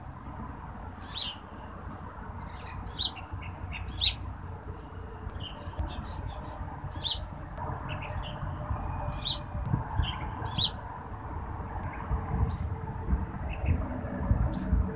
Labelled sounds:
Olive-backed Sunbird (Cinnyris jugularis)
- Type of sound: call, song
- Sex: male
- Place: Punggol Waterway Park (near Singapore), Singapore
- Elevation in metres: 30
- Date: 2018-08-21 12:00
- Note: male singing ang calling